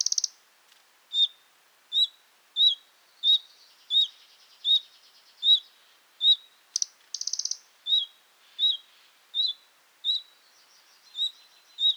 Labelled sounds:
Red-breasted Flycatcher (Ficedula parva)
- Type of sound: call